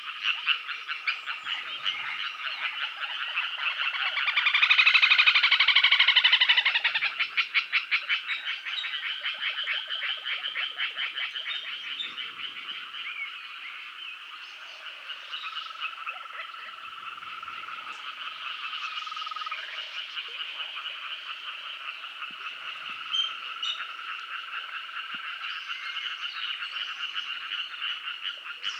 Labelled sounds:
Little Grebe (Tachybaptus ruficollis)
- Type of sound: alarm call, call
- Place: Rogliano, Haute-Corse, Corse, France
- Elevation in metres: 0
- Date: 2019-04-11 21:00